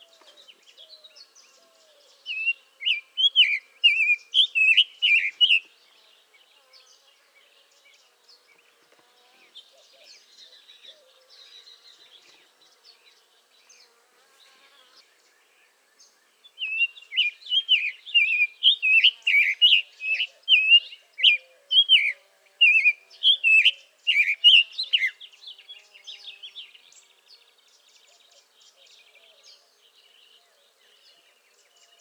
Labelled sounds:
Summer Tanager (Piranga rubra)
- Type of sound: song